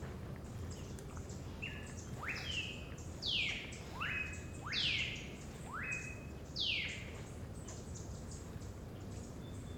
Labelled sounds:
Melodious Blackbird (Dives dives)
- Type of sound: song
- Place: Ecoparque El Espino, La Libertad, El Salvador
- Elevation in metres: 1100
- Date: 2016-12-26 08:00
- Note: Dry secondary forest, overgrown coffee plantation. Recording unmodified